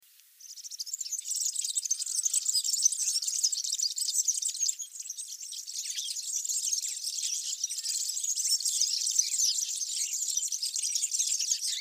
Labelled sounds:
European Serin (Serinus serinus)
- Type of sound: song
- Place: Pereira, Montemor-o-Velho, Coimbra, Portugal
- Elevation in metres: 30
- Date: 2013-10-14 10:00
- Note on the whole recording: Group of more then 20 singing